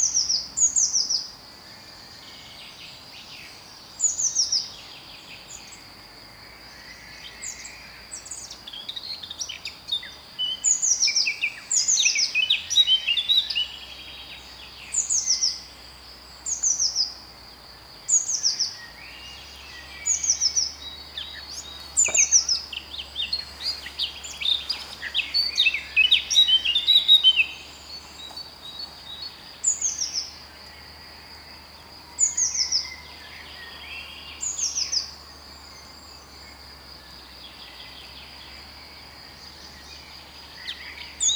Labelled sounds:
Eurasian Blackcap (Sylvia atricapilla)